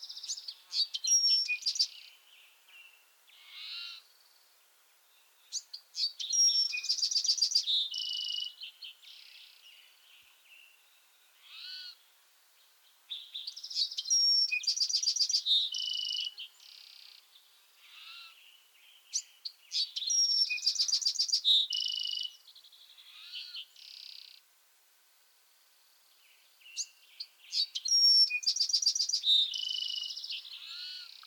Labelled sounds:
Bewick's Wren (Thryomanes bewickii)
- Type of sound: song